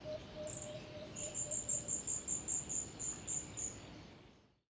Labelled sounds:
Philippine Dwarf Kingfisher (Ceyx melanurus)
- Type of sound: flight call
- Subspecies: platenae
- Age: adult
- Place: Cugman, Cagayan de Oro, Philippines
- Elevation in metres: 260
- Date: 2020-03-10 07:30
- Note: Call given by adult as it flew away from the nest right after feeding its fledglings. mp3 of a video recorded from a closed observation hide, one day before the two chicks fledged